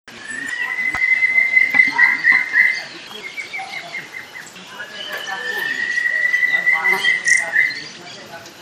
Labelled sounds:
Buff-throated Woodcreeper (Xiphorhynchus guttatus)
- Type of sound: song
- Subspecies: guttatoides
- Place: Goiânia -GO. Alta Floresta Eventos - Av. Samambaia Campus UFGO., Brazil
- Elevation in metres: 720
- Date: 2018-11-04 9:55